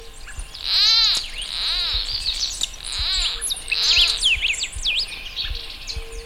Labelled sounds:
White-tipped Plantcutter (Phytotoma rutila)
- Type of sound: song
- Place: Comarapa, Santa Cruz 1700 -, Bolivia
- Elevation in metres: 1800
- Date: 1994-12-24 07:00